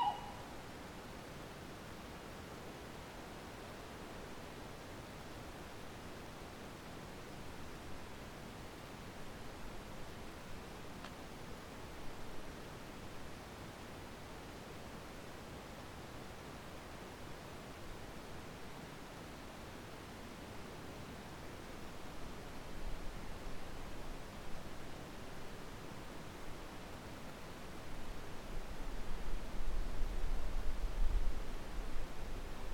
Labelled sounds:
Tawny Owl (Strix aluco)